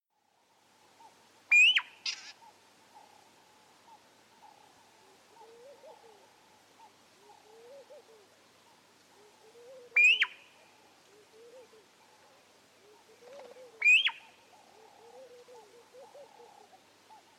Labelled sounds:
Crimson-breasted Shrike (Laniarius atrococcineus)
- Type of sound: Song in form of duet, call, song
- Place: Sandveld Nature Reserve, Hoopstad district, Free State, South Africa
- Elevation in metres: 1300
- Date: 1993-03-17 08:30
- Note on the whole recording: Vocal interaction between members of a territorial pair, possibly some of the same birds as in XC452888. Recording begins with one of the pair uttering its (latter) part of the duet (e.g. 0:10, 0:14, ); the mate joins in with its contribution (e.g. just before 0:20, just after 0:26, at 0:31, 0:35, etc.). The rest of the recording demonstrates considerable variation in the duet of these two birds (e.g. 1:08, 2:04, 2:15, 2:19, 2:22, 2:52). The birds were moving about in the canopy of a small (3 metre) Camelthorn tree, in semi-arid Kalahari Thornveld. Another distant pair can be heard towards the end of the recording. Original recording analogue; converted to digital. Recording modified slightly, using high pass and low pass filtering, as well as slight amplification